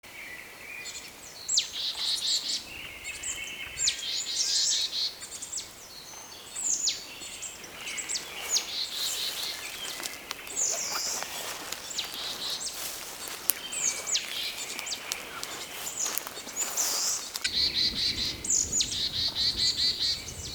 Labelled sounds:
Marsh Tit (Poecile palustris)
- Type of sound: call
- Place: Mikhaylovskiy rayon, Primorskiy kray, Russian Federation
- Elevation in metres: 260
- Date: 2015-04-28 09:00